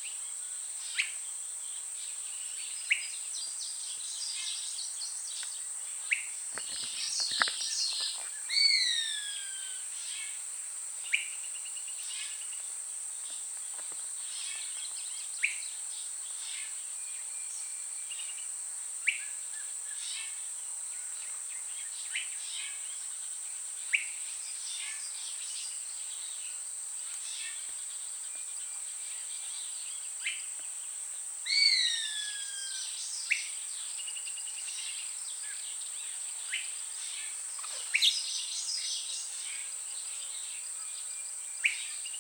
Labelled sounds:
Brown-crested Flycatcher (Myiarchus tyrannulus)
- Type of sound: call